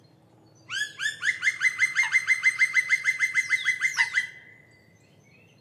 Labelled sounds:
Black Woodpecker (Dryocopus martius)
- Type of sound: call
- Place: Oder-Spree (near Storkow (Mark)), Brandenburg, Germany
- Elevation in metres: 40
- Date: 2021-03-09 06:50